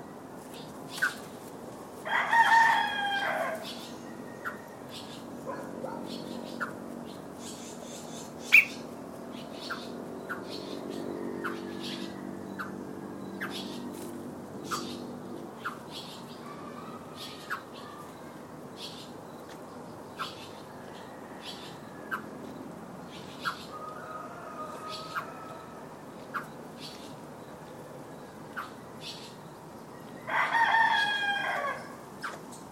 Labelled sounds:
Red Junglefowl (Gallus gallus)
- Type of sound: song